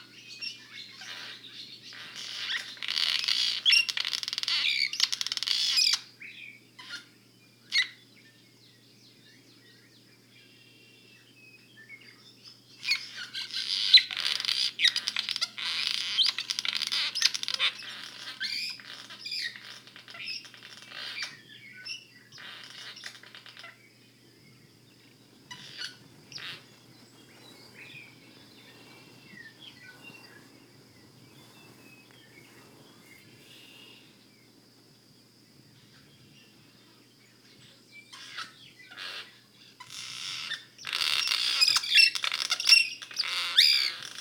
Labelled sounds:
American Cliff Swallow (Petrochelidon pyrrhonota)
- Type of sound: song